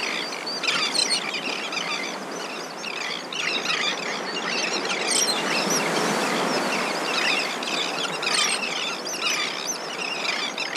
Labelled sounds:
Elegant Tern (Thalasseus elegans)
- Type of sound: call